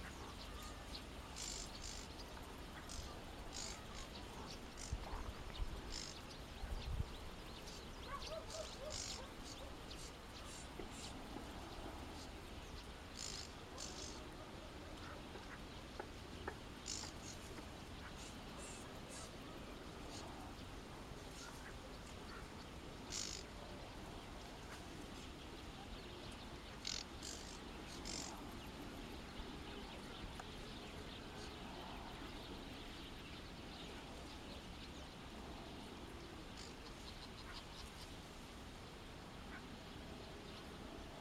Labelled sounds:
Sedge Warbler (Acrocephalus schoenobaenus)
- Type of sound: call